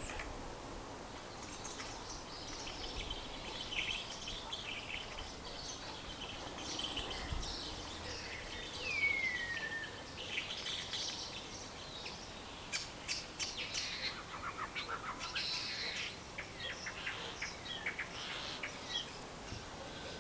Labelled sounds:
Common Starling (Sturnus vulgaris)